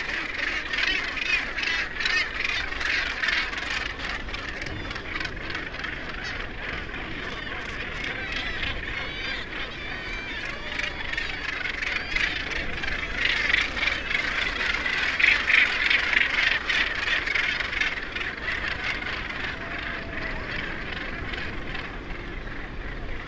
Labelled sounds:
Northern Gannet (Morus bassanus)